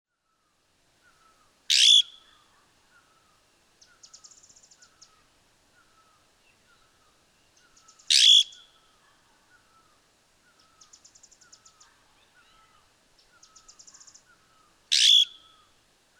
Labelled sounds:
Slaty-headed Parakeet (Psittacula himalayana)
- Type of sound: call
- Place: Benog Wildlife Sanctuary, Uttarakhand, India
- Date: 2019-04-17 16:47